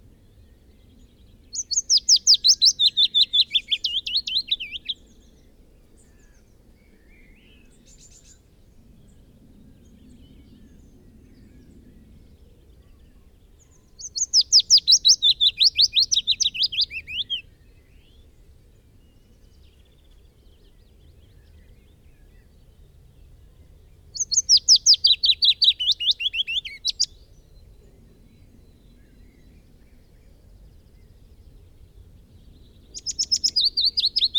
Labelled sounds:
Willow Warbler (Phylloscopus trochilus)
- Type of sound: song